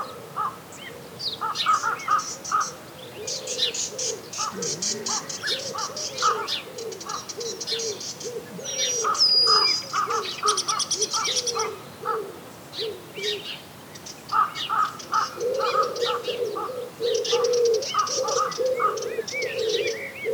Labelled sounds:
Northern Raven (Corvus corax)